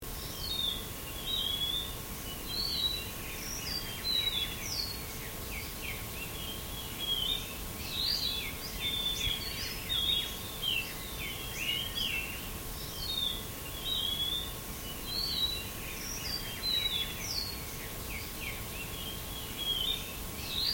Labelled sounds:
Spot-throat (Modulatrix stictigula)
- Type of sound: song
- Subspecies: pressa
- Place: Kimhandu Hill, Sinzine camp, Uluguru South F.R, Morogoro Region, Tanzania
- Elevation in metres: 1920
- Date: 1993-11-11 05:53
- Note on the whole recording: Song a bit different from the Udzungwa population. Repeated three times